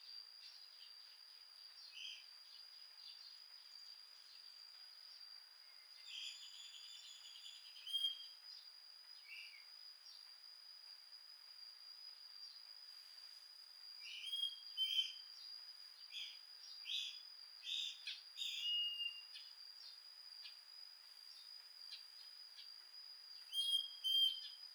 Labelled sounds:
Plaintive Cuckoo (Cacomantis merulinus)
- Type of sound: song